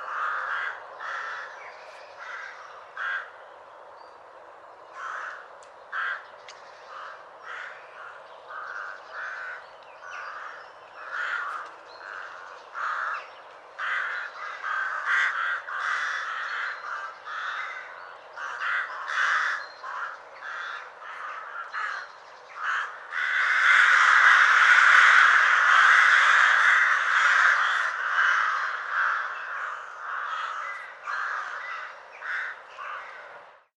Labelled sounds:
Rook (Corvus frugilegus)
- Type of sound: call